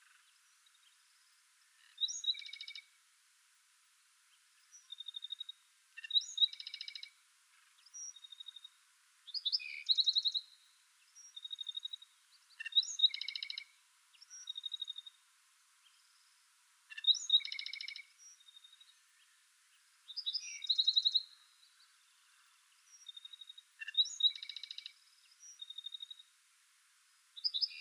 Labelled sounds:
Black-throated Sparrow (Amphispiza bilineata)
- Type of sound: song